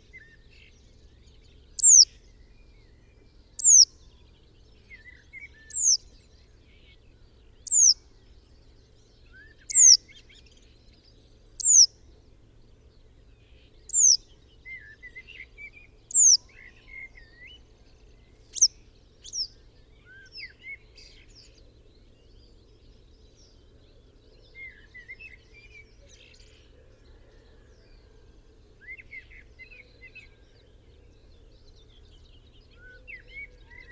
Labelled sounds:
Western Yellow Wagtail (Motacilla flava)